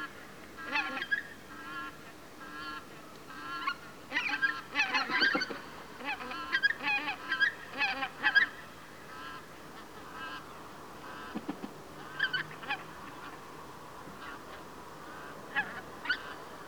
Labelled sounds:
Greater White-fronted Goose (Anser albifrons)
- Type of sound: nocturnal flight call